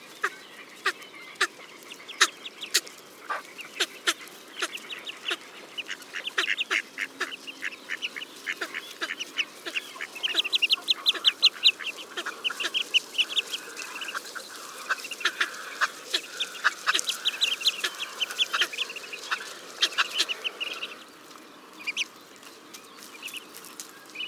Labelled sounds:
Egyptian Goose (Alopochen aegyptiaca)
- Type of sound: call
- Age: adult, juvenile
- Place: Great Britain (near Layer Breton), Essex, England, United Kingdom
- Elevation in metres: 20
- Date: 2022-04-29 07:30
- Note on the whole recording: Two adults with young. In addition to vocalisations from both adults and young, it is possible to hear the young birds pecking at the vegetation. The group were walking along the edge of a reservoir